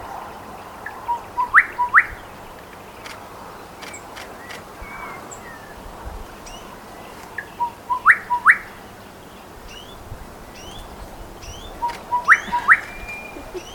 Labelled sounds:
Gorgeous Bushshrike (Telophorus viridis)
- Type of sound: song
- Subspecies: quadricolor
- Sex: male
- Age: adult
- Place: Hluhluwe, North Uthungulu, KwaZulu-Natal, South Africa
- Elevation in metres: 60
- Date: 2019-12-11 15:30
- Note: A male plumaged bird calling incessantly from within a dense thicket